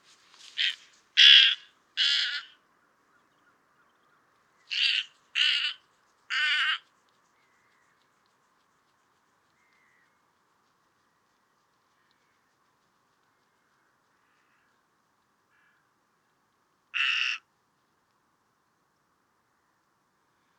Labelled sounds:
Little Egret (Egretta garzetta)
- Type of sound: flight call
- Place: Arrondissement d'Abbeville (near Fort-Mahon-Plage), Somme, Hauts-de-France, France
- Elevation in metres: 10
- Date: 2023-02-04 14:00